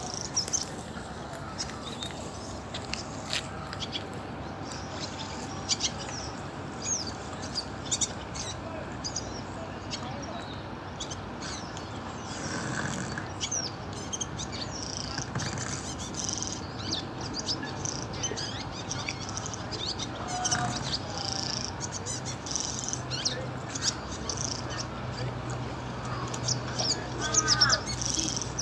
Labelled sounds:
Welcome Swallow (Hirundo neoxena)
- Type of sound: song
- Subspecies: neoxena
- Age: adult
- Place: Wollongong, Wollongong City Council, New South Wales, Australia
- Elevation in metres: 0
- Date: 2021-03-10 07:15
- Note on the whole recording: song from single bird perched with some 7/8 others on railing of boat moored in harbour